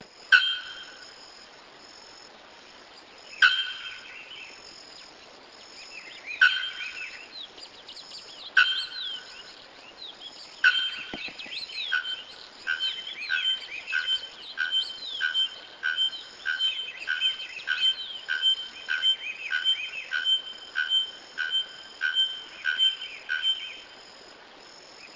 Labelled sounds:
Bare-throated Bellbird (Procnias nudicollis)
- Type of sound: song
- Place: Três Picos State Park, RJ, Brazil
- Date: 2007-09-15 17:44